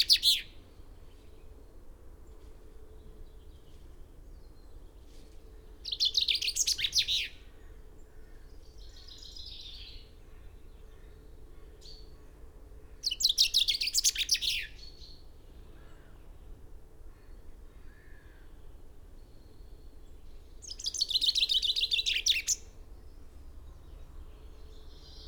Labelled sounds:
Common Chaffinch (Fringilla coelebs)